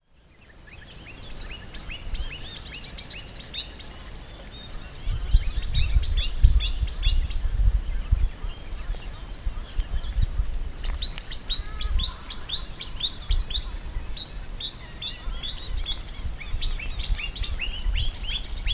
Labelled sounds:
Red-faced Cisticola (Cisticola erythrops)
- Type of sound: call, song
- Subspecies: sylvia
- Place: Mabira Forest Reserve (The Rain Forest Lodge), Buikwe district, Uganda
- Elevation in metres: 1300
- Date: 2013-11-30 18:00
- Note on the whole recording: At least two but probably up to 4 birds at edge of forest